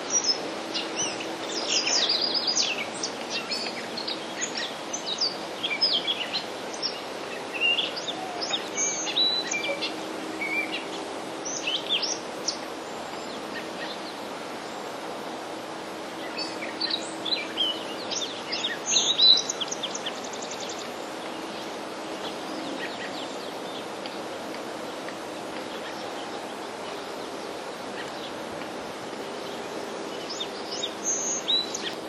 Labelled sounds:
Grey Catbird (Dumetella carolinensis)
- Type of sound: song